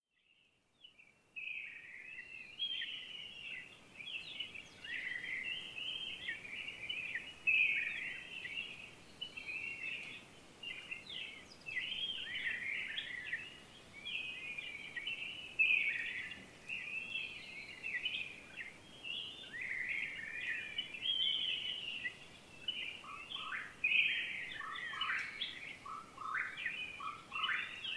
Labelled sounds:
Mexican Whip-poor-will (Antrostomus arizonae)
- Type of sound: call
- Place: South Fork of Cave Creek Canyon, Chiricahua Mountains, Cochise County, Arizona, United States
- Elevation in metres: 1600
- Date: 2017-05-11 05:00
- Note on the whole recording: Trailhead of South Fork, Cave Creek Canyon, AZ. From a 38 minute soundscape started at 0430